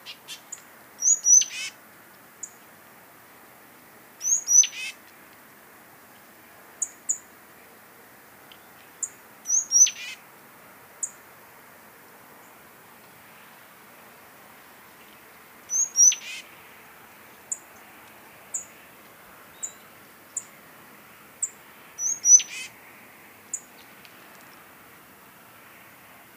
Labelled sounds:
Black-crested Titmouse (Baeolophus atricristatus)
- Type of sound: call